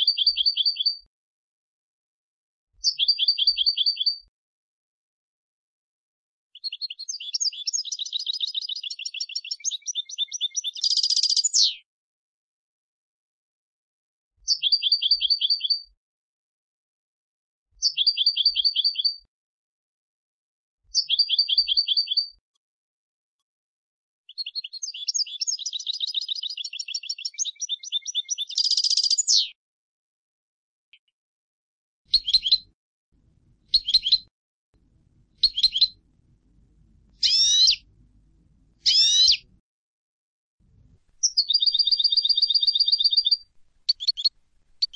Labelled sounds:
European Goldfinch (Carduelis carduelis)
- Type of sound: song